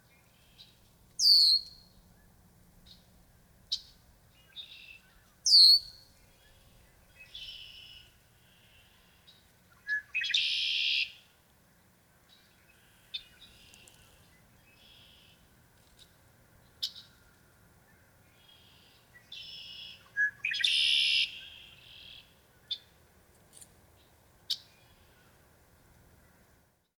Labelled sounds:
Red-winged Blackbird (Agelaius phoeniceus)